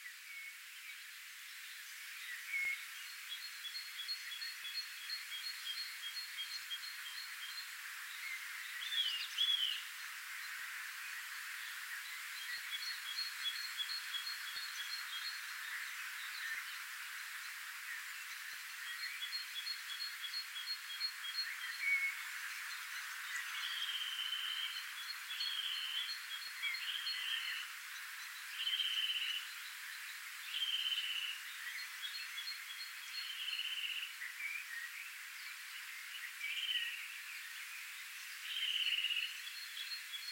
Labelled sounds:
Eurasian Nuthatch (Sitta europaea)
- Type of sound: song